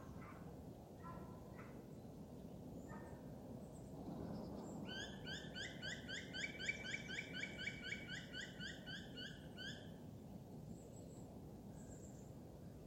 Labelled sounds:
Black Woodpecker (Dryocopus martius)
- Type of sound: call